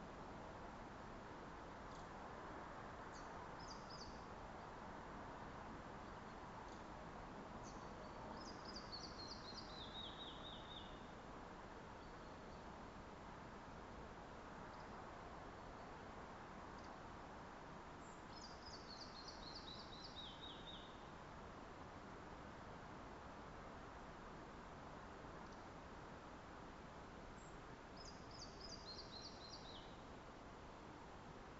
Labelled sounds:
Red-breasted Flycatcher (Ficedula parva)